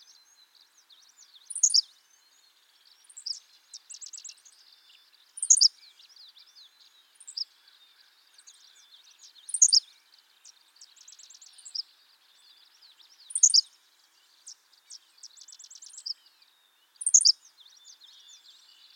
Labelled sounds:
Henslow's Sparrow (Centronyx henslowii)
- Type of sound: song